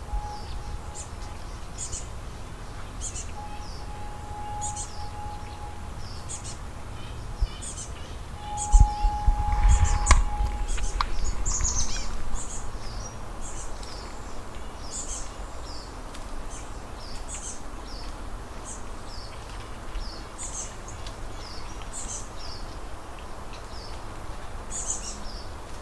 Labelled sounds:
Chestnut-backed Chickadee (Poecile rufescens)
- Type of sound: call